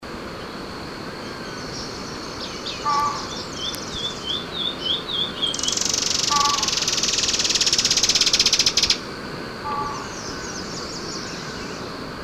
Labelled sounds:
Olive-crowned Yellowthroat (Geothlypis semiflava)
- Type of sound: alarm
- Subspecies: semiflava
- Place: AM Ecuador Pichincha: ridge between Río Mindo and Río Nambillo, 3 km SE Mindo
- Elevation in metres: 1500
- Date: 1992-08-04